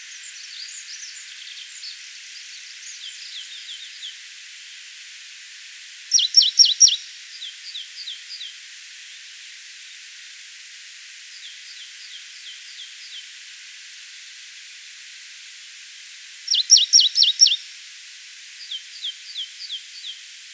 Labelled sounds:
Dusky Warbler (Phylloscopus fuscatus)
- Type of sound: song